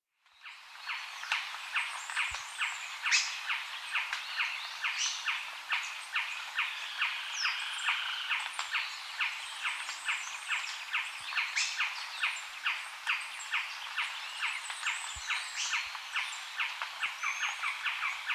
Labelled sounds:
Rufous-vented Tapaculo (Scytalopus femoralis)